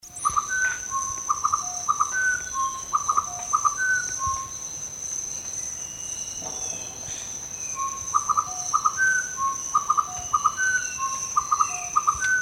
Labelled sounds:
Song Wren (Cyphorhinus phaeocephalus)
- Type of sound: song
- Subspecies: phaeocephalus
- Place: Esmeraldas: Canandé ridge trail, Ecuador
- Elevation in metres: 544
- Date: 2005-10-18 09:00